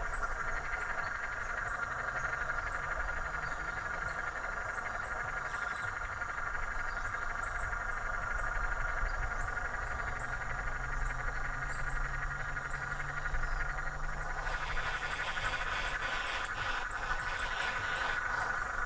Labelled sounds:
Greater Ani (Crotophaga major)
- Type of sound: song